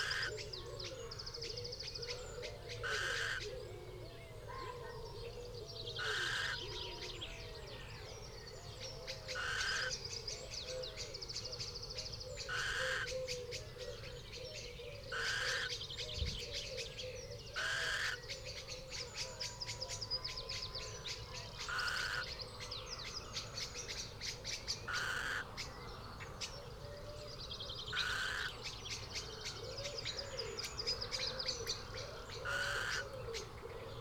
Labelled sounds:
Little Owl (Athene noctua)
- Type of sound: call